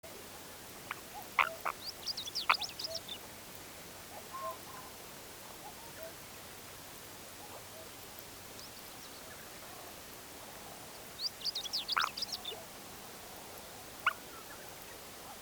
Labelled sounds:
Chestnut-eared Bunting (Emberiza fucata)
- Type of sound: song
- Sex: male
- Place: Khasanskiy rayon, Primorskiy kray, Russian Federation
- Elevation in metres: 130
- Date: 2015-05-08 08:00